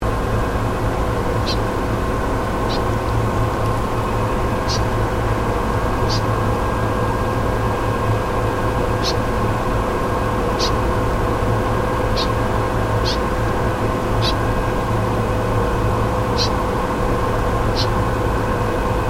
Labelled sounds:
Western Crested Berrypecker (Paramythia olivacea)
- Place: Grasberg, Freeport, Snow Mts, Papua, Indonesia
- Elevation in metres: 3800
- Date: 2000-07-31 07:10